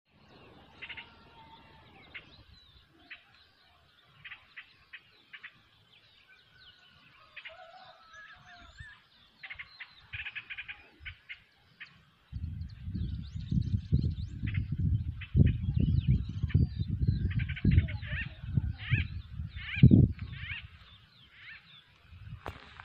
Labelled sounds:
White-fronted Bee-eater (Merops bullockoides)
- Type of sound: call, flight call
- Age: juvenile
- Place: Mandegee farm, oloitoktok, Kenya
- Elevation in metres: 1500
- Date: 2020-12-08 10:01